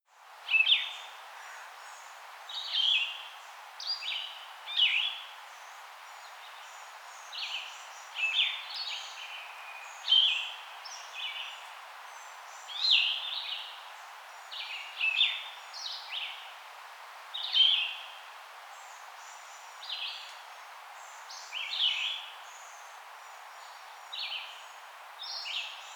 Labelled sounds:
Yellow-throated Vireo (Vireo flavifrons)
- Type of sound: song
- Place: Crow's Nest Natural Area Preserve, Stafford County, Virginia, United States
- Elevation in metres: 50
- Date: 2017-05-14 15:00
- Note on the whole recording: Field Number: VA2017 JRS 09